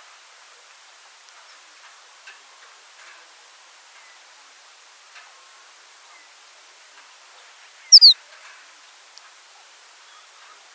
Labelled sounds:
Horned Lark (Eremophila alpestris)